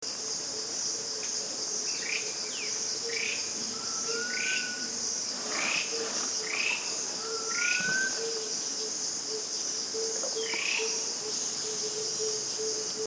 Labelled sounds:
Plain Greenbul (Eurillas curvirostris)
- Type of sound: song
- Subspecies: leonina
- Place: Ashanti Forest Region, Ghana
- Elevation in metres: 360
- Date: 2013-03-01 16:30